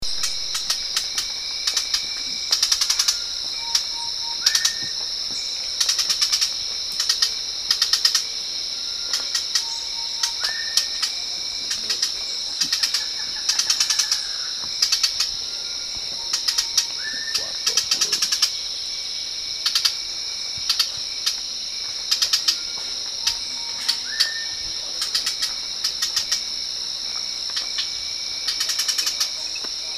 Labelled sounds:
Niceforo's Wren (Thryophilus nicefori)
- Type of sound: call, song
- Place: San Vicente, Colombia
- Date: 2010-04-19 7:30